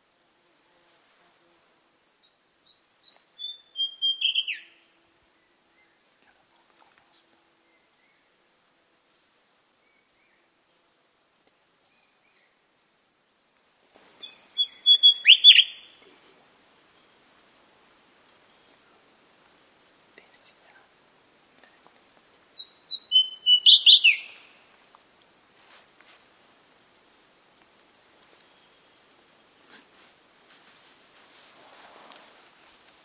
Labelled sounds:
Grey-bellied Tesia (Tesia cyaniventer)
- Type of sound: song